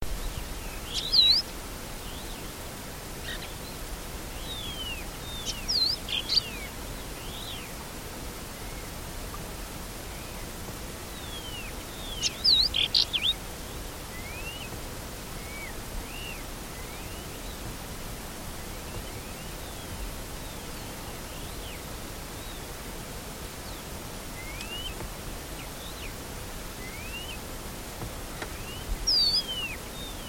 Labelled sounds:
Sabota Lark (Calendulauda sabota)
- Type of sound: imitation, song, mimicry/imitation
- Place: Camdeboo Local Municipality, Western District, Eastern Cape, South Africa
- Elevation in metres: 900
- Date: 2020-07-04 08:30